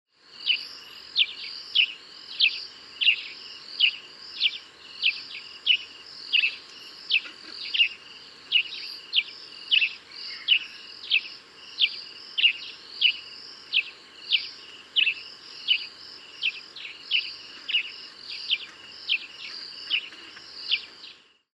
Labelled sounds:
Southern Grey-headed Sparrow (Passer diffusus)
- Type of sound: song
- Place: Mopani area, Kruger National Park, Limpopo, South Africa
- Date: 2013-02-10 05:30